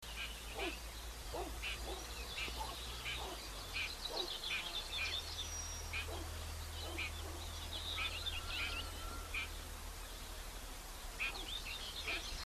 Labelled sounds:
Red-backed Shrike (Lanius collurio)
- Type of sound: alarm call
- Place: Donões, Montalegre, Vila Real, Portugal
- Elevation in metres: 950
- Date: 2019-06-15 08:37